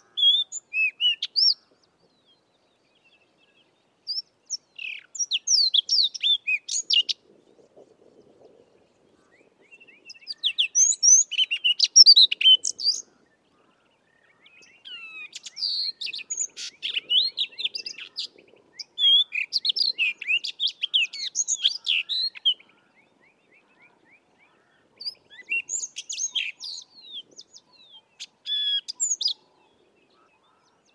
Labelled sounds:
Sabota Lark (Calendulauda sabota)